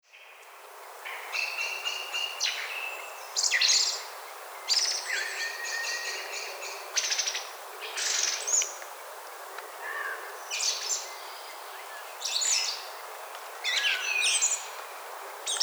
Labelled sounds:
Common Blackbird (Turdus merula)
- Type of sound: call, song
- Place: Naturpark Stromberg-Heuchelberg, Baden-Württemberg, Germany
- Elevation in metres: 340
- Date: 2015-02-20
- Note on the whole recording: Late dusk, edge of forest